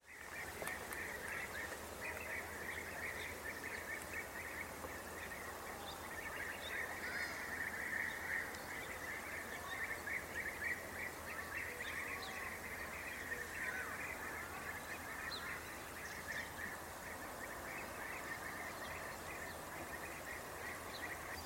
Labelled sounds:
European Bee-eater (Merops apiaster)
- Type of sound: flight call
- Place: PN Ria Formosa--Quinta do Lago--Salinas, Portugal
- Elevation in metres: 0
- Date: 2022-08-26 06:48